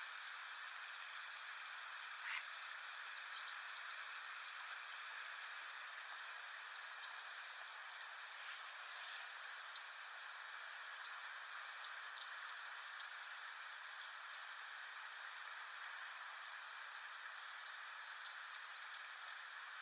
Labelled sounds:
Long-tailed Tit (Aegithalos caudatus)